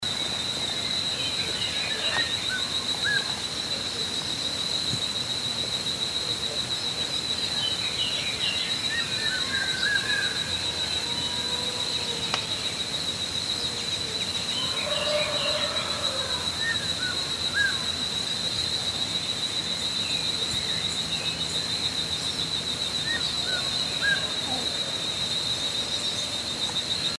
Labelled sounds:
Chestnut-crowned Antpitta (Grallaria ruficapilla)
- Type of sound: song
- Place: Azuay: upper Yunguilla Valley, Ecuador
- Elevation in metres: 1650
- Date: 1998-11-16 06:25